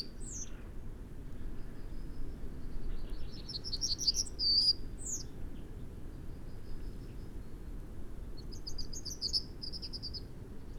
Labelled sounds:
Yellowhammer (Emberiza citrinella)
- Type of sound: song